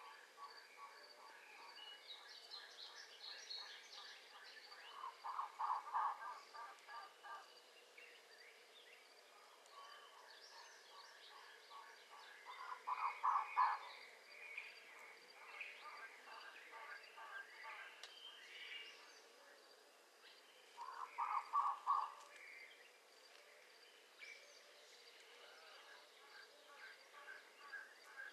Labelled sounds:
Elegant Trogon (Trogon elegans)
- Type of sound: song